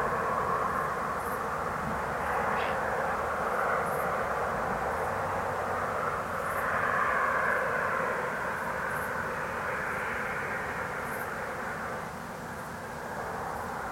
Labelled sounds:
Purple Heron (Ardea purpurea)
- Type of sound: nocturnal flight call